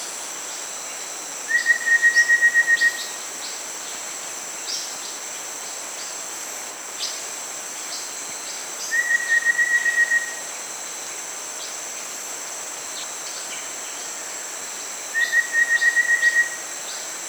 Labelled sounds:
Rufous-fronted Babbler (Cyanoderma rufifrons)
- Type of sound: song
- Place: Taman Negara Gunung Kinabalu, Kundasang, Sabah. (near Ranau), Bahagian Pantai Barat, Sabah, Malaysia
- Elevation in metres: 650
- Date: 1982-11-26 09:30
- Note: In giant bamboo stands in forest above Kepungit Falls